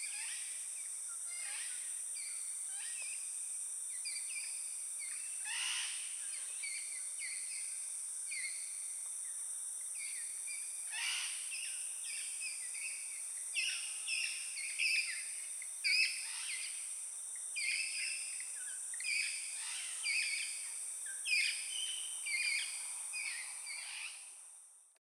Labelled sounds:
Alexandrine Parakeet (Psittacula eupatria)